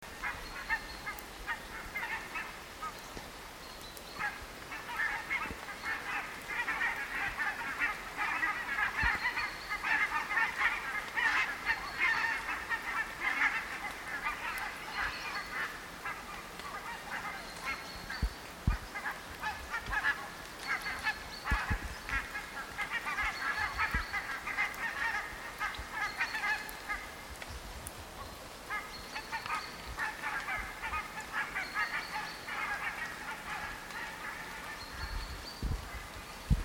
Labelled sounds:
Barnacle Goose (Branta leucopsis)
- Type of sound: flight call
- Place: Tolsa, Kirkkonummi, Uusimaa, Finland
- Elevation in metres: 20
- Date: 2015-09-05 07:08